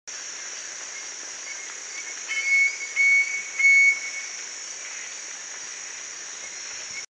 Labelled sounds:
Ringed Woodpecker (Celeus torquatus)
- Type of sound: song
- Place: Cristalino Jungle Lodge, MT, Brazil
- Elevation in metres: 260
- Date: 2003-04-04 06:48
- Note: from tower - terra firme forest